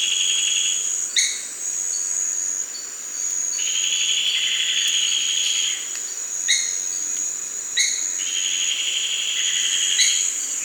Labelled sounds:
White-bellied Tody-Tyrant (Hemitriccus griseipectus)
- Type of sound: call